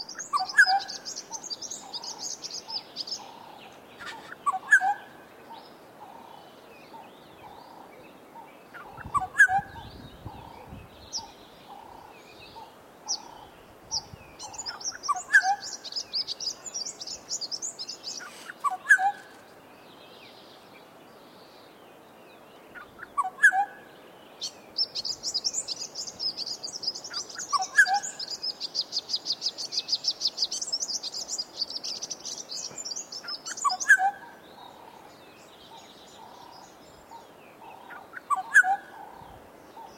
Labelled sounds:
Black-headed Oriole (Oriolus larvatus)
- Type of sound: song
- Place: Greater Plettenberg Bay, South Cape DC, Western Cape, South Africa
- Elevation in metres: 10
- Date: 2017-10-10 09:30
- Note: No modifications to recording. Bird stationary in tree 6m high in open park